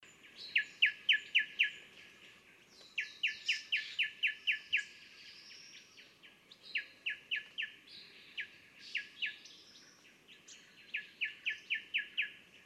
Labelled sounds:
Pin-striped Tit-Babbler (Mixornis gularis)
- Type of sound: song
- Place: Khao Yai National Park, Thailand
- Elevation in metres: 700
- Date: 2015-02-12 16:00